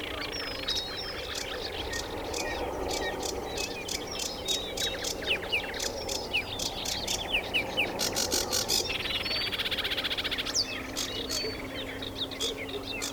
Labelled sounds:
Sedge Warbler (Acrocephalus schoenobaenus)
- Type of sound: song